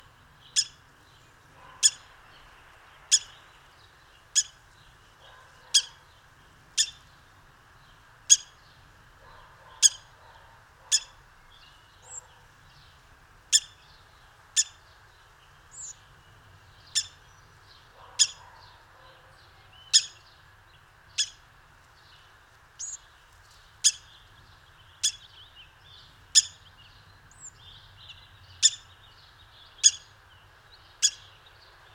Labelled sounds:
Canyon Towhee (Melozone fusca)
- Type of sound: call
- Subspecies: fusca
- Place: Mx, Distrito Federal, Lomas de Bezares, Calle Colina, Mexico
- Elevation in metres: 2400
- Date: 2019-02-24 09:30
- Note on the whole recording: wildtronics mono amplified Tascam DR05 bird alone perched on a support above the street